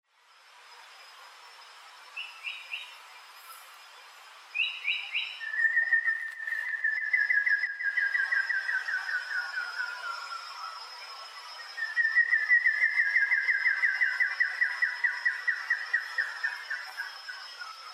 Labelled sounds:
Dusky Long-tailed Cuckoo (Cercococcyx mechowi)
- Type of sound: call, song
- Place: The Neck, Bwindi NP, Kinkiizi, Kanungu, Western Region, Uganda
- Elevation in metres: 1500
- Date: 2015-02-28 15:02